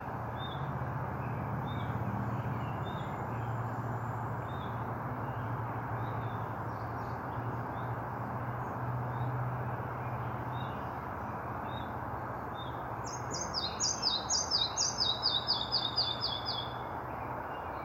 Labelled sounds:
Red-breasted Flycatcher (Ficedula parva)
- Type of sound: song
- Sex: male
- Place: Solna, Solna Municipality, Stockholm County, Sweden
- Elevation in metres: 30
- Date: 2022-05-26 15:30